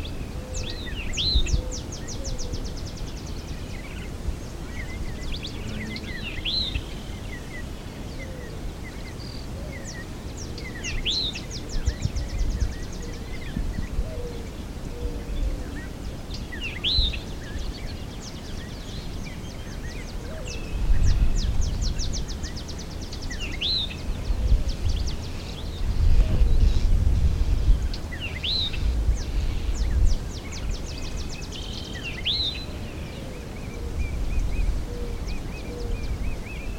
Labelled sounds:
White-eyed Vireo (Vireo griseus)
- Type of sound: song